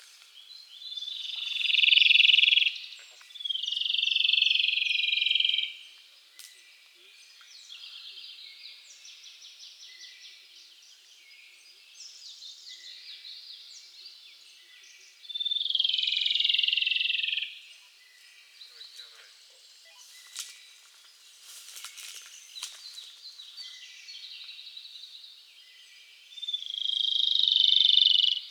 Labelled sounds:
Rufous-tailed Robin (Larvivora sibilans)
- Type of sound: song
- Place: Road to Teplie Ozera, Irkutsk Oblast, Russian Federation
- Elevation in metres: 480
- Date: 2019-06-20 05:00